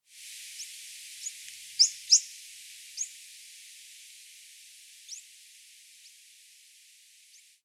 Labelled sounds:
White-winged Diuca Finch (Diuca speculifera)
- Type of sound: call
- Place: Chivay area, Peru
- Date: 2009-08-04 15:00
- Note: ID certainty 90%. (Archiv. tape 548 side A track 80 seq. A)